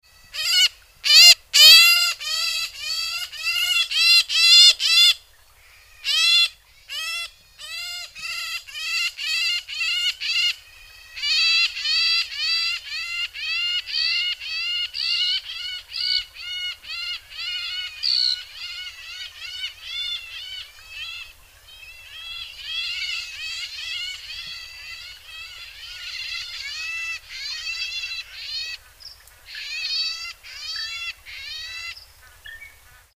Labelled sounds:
Great Grey Shrike (Lanius excubitor)
- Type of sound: call, flight call
- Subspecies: excubitor
- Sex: male
- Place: Gmina Mogielnica, Grójec County, Masovian Voivodeship, Poland
- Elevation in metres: 120
- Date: 2014-02-23 11:00
- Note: Aggression to second bird Probably male by behaviour